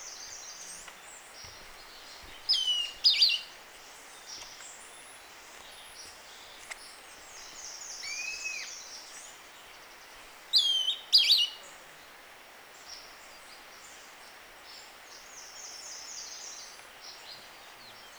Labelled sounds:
Rusty-margined Flycatcher (Myiozetetes cayanensis)
- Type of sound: song
- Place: Amagusa Reserve Pichincha, Ecuador
- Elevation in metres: 1300
- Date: 2023-11-17 09:53